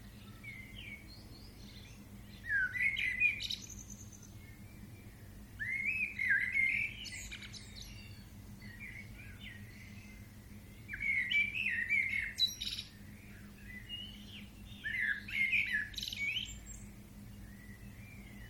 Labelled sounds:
Common Blackbird (Turdus merula)
- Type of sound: song